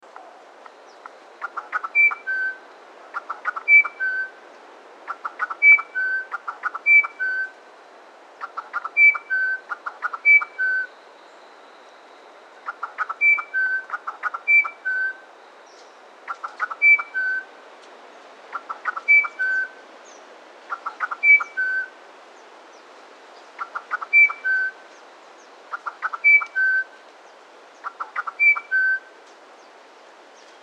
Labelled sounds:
Song Wren (Cyphorhinus phaeocephalus)
- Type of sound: alarm call, song
- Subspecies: lawrencii
- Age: adult, juvenile
- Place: Altos del Torreon, Altos de Cerro Azul, Eastern Panama, Panama
- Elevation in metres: 800
- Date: 2020-12-13 13:31
- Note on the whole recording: Small family group moving through undergrowth, disturbed from trail